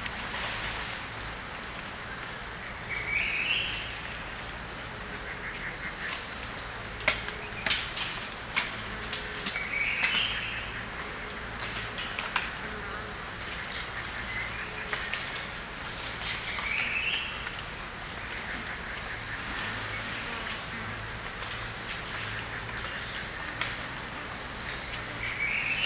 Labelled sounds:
Black-crested Bulbul (Rubigula flaviventris)
- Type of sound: song